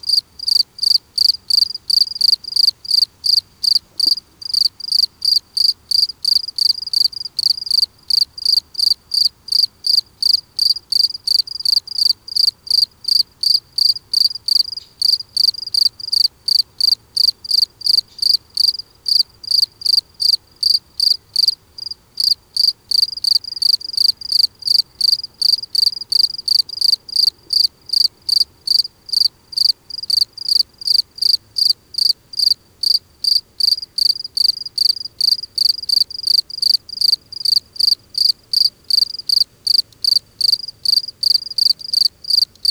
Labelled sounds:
Field Cricket (Gryllus campestris)
- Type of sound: calling song
- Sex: male
- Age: adult
- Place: De Stulp, Netherlands
- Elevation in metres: 10
- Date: 1993-05-25
- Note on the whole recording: autoweg, 90gr., 17,5°C